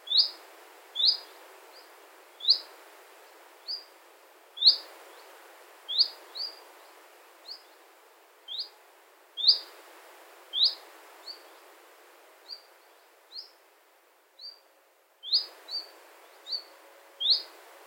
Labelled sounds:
Common Chiffchaff (Phylloscopus collybita)
- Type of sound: call